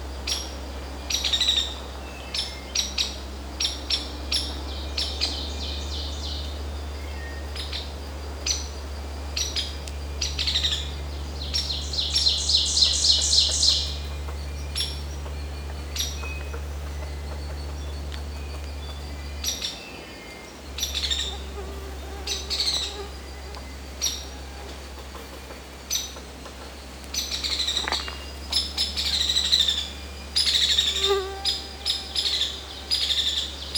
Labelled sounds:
Hairy Woodpecker (Leuconotopicus villosus)
- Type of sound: call